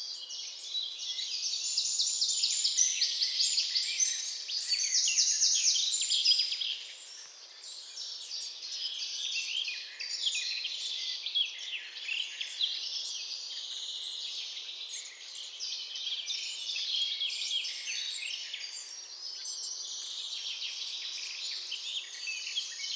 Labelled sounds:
Spotted Flycatcher (Muscicapa striata)
- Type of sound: song